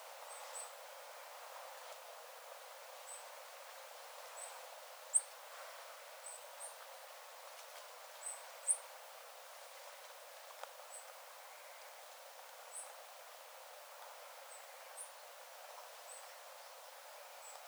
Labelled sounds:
Rufous-browed Hemispingus (Poospiza rufosuperciliaris)